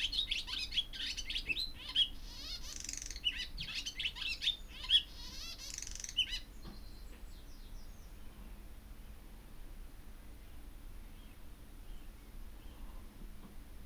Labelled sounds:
Barn Swallow (Hirundo rustica)
- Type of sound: song